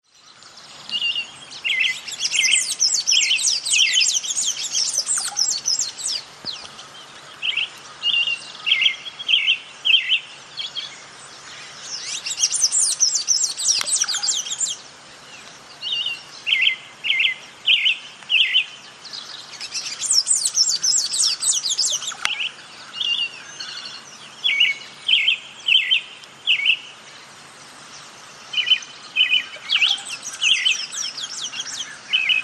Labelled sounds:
Palm Tanager (Thraupis palmarum)
- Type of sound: song
- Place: Tundayme (ECSA camp), Zamora Chinchipe, Ecuador
- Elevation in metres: 850
- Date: 2018-11-28 07:30